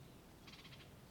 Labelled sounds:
Icterine Warbler (Hippolais icterina)
- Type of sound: call
- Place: Gmina Bojanowo (near Gościejewice), Powiat rawicki, Wielkopolskie, Poland
- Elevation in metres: 100
- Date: 2021-06-21 07:19
- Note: Small mixed wood patch in farmland. Recorder Zoom H1n. No edit